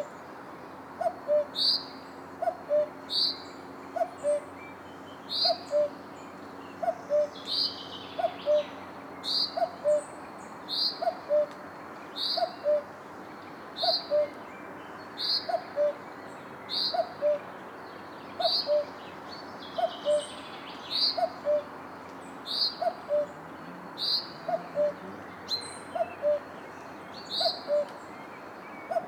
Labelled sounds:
Common Cuckoo (Cuculus canorus)
- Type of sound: song